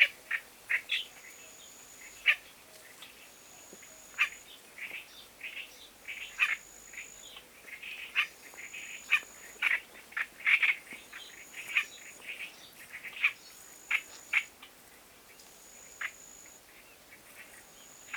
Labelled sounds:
Clamorous Reed Warbler (Acrocephalus stentoreus)